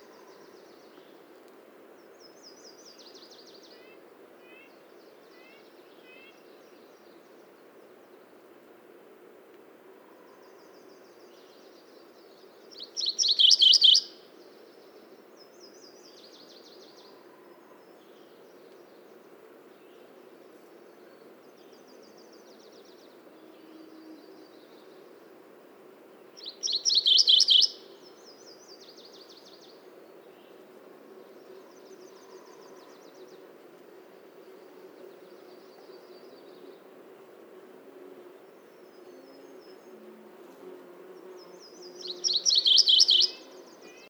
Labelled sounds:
MacGillivray's Warbler (Geothlypis tolmiei)
- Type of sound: song